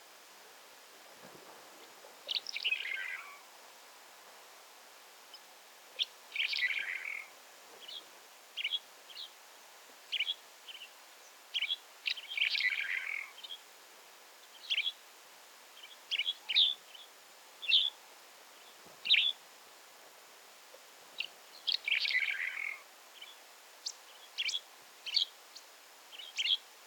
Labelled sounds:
Red-breasted Swallow (Cecropis semirufa)
- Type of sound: song